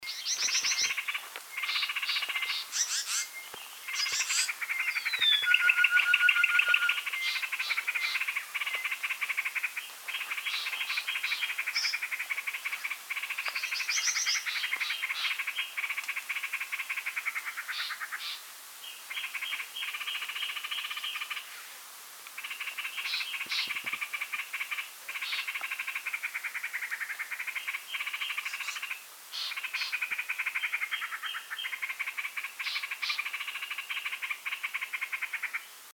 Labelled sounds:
Blue-mantled Crested Flycatcher (Trochocercus cyanomelas)
- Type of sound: call, song
- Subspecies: bivittatus
- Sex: male
- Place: Arabuko-Sokoke Forest, Kenya
- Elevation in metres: 60
- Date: 2018-12-05 09:28